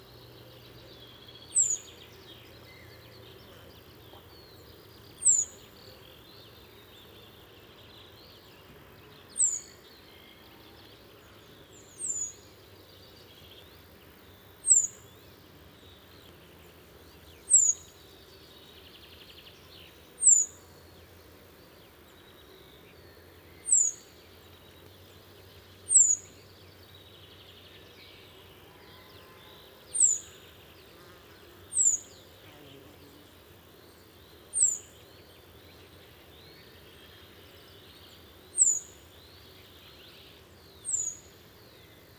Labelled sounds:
Cirl Bunting (Emberiza cirlus)
- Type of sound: call
- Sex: male
- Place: Juilly, Côte-d'Or, Bourgogne-Franche-Comté, France
- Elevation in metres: 300
- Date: 2022-07-09 09:30